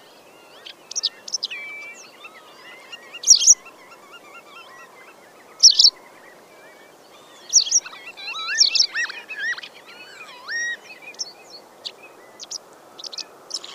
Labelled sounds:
White Wagtail (Motacilla alba)
- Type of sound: song